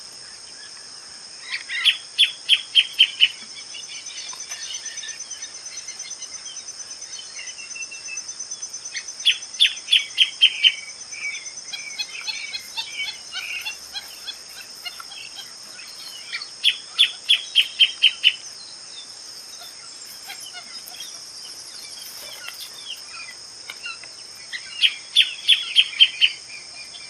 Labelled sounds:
Greater Thornbird (Phacellodomus ruber)
- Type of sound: song
- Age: adult
- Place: Campestre de Goiás, Campestre de Goiás, Goiás, Brazil
- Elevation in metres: 650
- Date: 2021-10-18 6:22